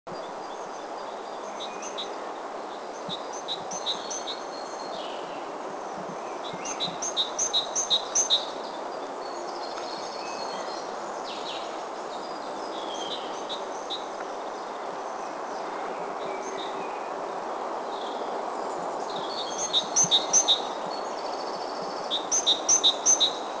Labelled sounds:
Great Tit (Parus major)
- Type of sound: call
- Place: Viersel, Antwerp, Flanders, Belgium
- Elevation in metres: 10
- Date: 2010-05-15 08:00